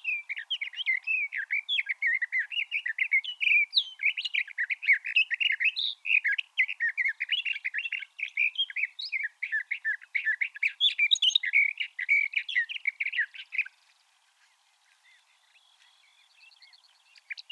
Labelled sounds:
Sage Thrasher (Oreoscoptes montanus)
- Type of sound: song